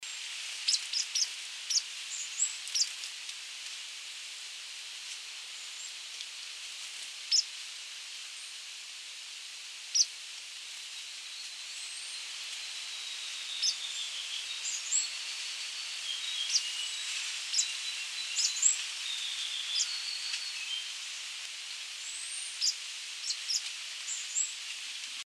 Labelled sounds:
Lina's Sunbird (Aethopyga linaraborae)
- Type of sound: call
- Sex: female
- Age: adult
- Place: New Bataan, Compostela Valley, Davao Region, Philippines
- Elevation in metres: 1300
- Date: 2020-02-12 07:49